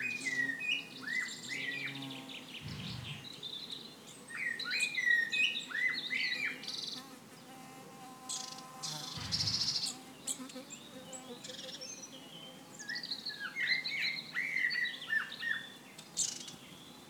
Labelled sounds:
Common Blackbird (Turdus merula)
- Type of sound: song